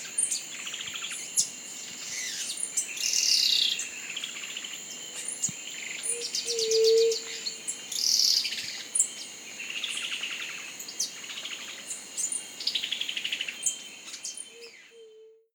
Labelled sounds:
Thick-billed Euphonia (Euphonia laniirostris)
- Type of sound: song